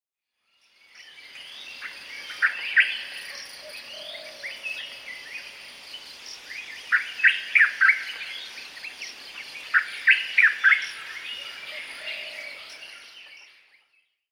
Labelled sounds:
Stripe-throated Bulbul (Pycnonotus finlaysoni)
- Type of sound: song
- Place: Rabam, Lan Sak District, Uthai Thani, Thailand
- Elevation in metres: 190
- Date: 2014-07-13 08:00